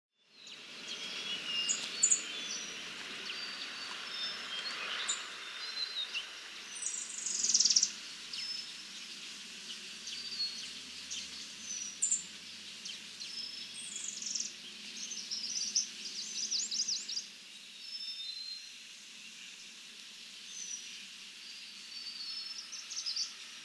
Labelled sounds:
Buff-barred Warbler (Phylloscopus pulcher)